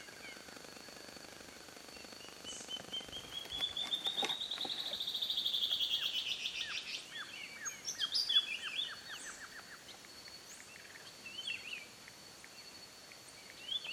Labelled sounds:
Band-tailed Antbird (Hypocnemoides maculicauda)
- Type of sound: song